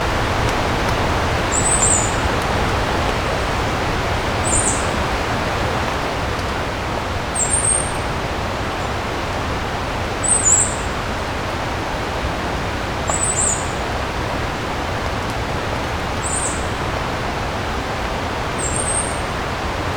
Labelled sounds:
Wrenthrush (Zeledonia coronata)
- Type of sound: song
- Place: Los Quetzales cabanas, Panama
- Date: 2009-08-16
- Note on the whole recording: track T2252